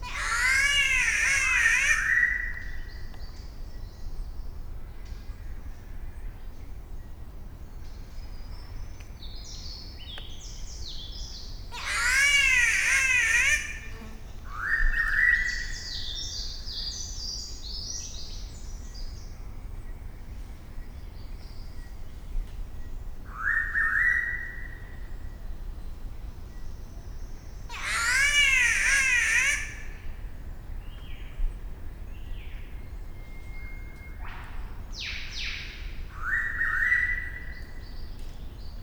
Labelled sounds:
Green Catbird (Ailuroedus crassirostris)
- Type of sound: song